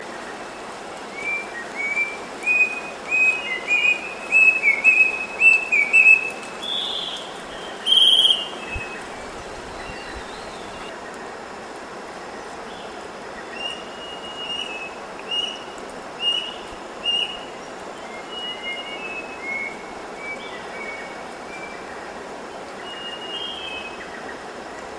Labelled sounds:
Brush Cuckoo (Cacomantis variolosus)
- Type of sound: song
- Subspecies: oreophilus
- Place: Dablin Creek, Tabubil, Western Province, Papua New Guinea
- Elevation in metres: 840
- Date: 2008-08-24 11:45
- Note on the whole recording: Singing against two other birds